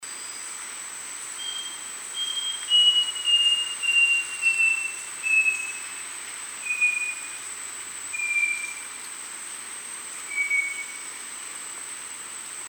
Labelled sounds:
Southern Nightingale-Wren (Microcerculus marginatus)
- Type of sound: song
- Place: Serra dos Carajás. Águas Claras, Brazil
- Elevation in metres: 550
- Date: 2002-01-30 16:25
- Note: terra firme forest - same bird as recorded in XC211450